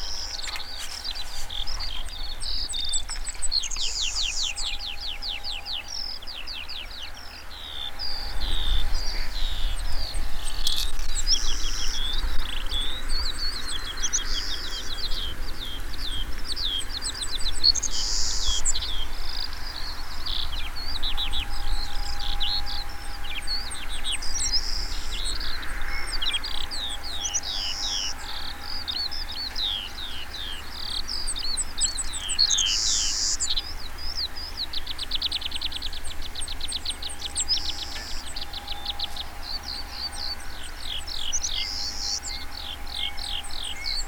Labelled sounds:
Eurasian Skylark (Alauda arvensis)
- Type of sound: song